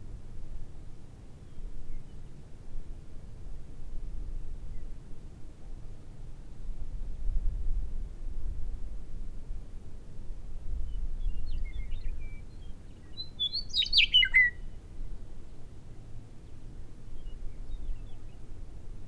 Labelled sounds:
Western Meadowlark (Sturnella neglecta)
- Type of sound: song